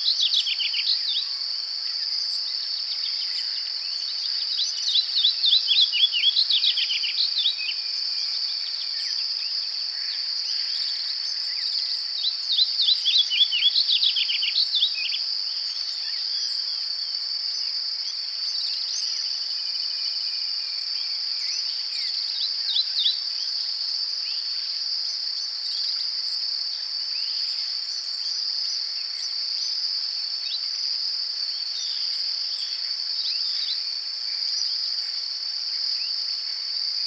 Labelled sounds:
Southern Yellowthroat (Geothlypis velata)
- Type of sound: song